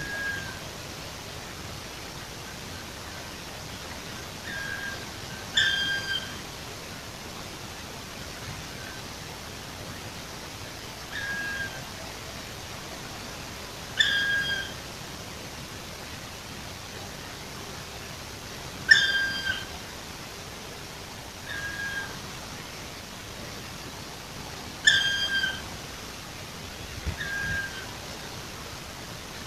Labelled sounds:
Black Woodpecker (Dryocopus martius)
- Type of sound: call